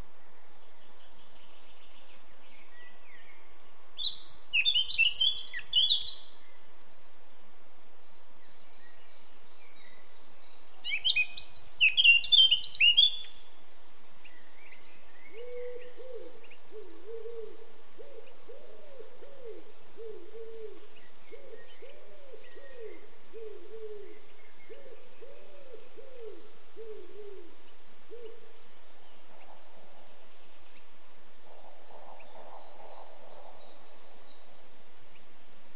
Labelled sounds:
Eurasian Blackcap (Sylvia atricapilla)
- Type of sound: song